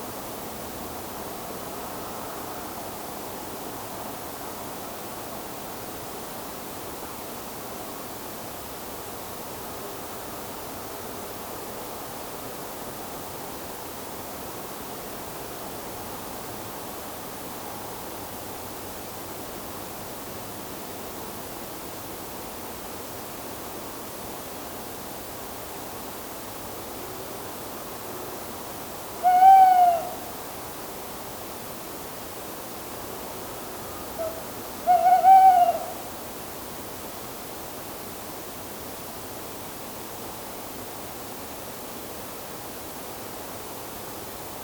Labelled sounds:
Tawny Owl (Strix aluco)
- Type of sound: song